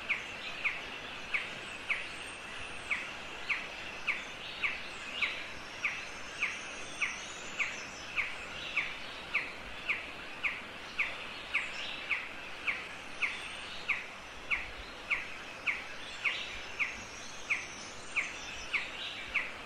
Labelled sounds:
Rufous-vented Tapaculo (Scytalopus femoralis)
- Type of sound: song